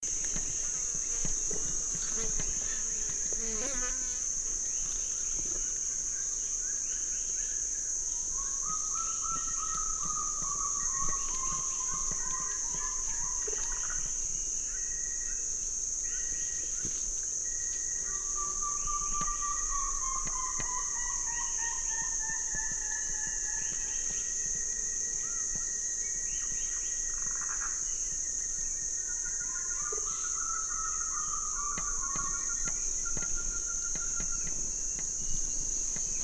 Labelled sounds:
Red-billed Dwarf Hornbill (Lophoceros camurus)
- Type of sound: song
- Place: Semliki National Park, Bughendera, Bundibugyo, Western Region, Uganda
- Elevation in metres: 700
- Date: 2020-03-12 11:00
- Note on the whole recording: A nice Soundscape from the interior of the Semliki Forest